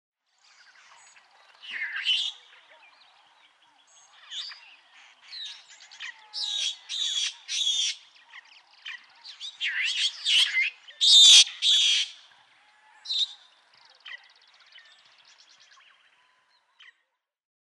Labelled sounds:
Red-bellied Parrot (Poicephalus rufiventris)
- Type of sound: call
- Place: South of Yabello, Ethiopia
- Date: 2015-12-15 17:00